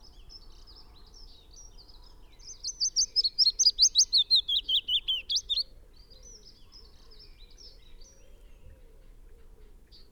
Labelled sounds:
Willow Warbler (Phylloscopus trochilus)
- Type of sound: song
- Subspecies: trochilus
- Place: Ryedale District, (near West Lutton), North Yorkshire, England, United Kingdom
- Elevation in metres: 100
- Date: 2020-04-14 08:01